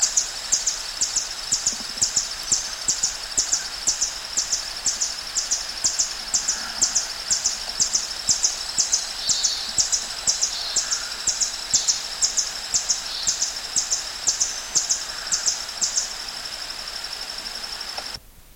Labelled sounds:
Temminck's Sunbird (Aethopyga temminckii)
- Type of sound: song
- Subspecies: temminckii
- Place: Sabah; Mt. Kinabalu National Park, Malaysia
- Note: Previously published on AVoCet as AV4796. Certainty: 100%. ID determined by: seen [Ed.: very like XC 35774]. GPS: estimate from Google Earth. narration sounds fast. Recorded during Jul 1989